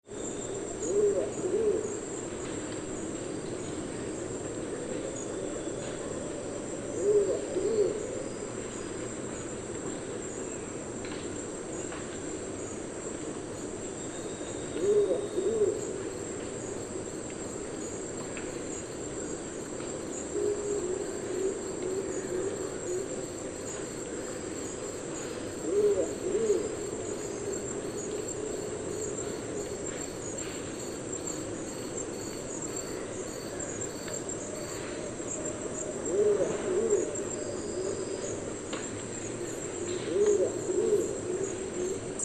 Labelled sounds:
Wompoo Fruit Dove (Ptilinopus magnificus)
- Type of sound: Song
- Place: Nimbokrang, Papua, New Guinea, Indonesia
- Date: 2009-07-14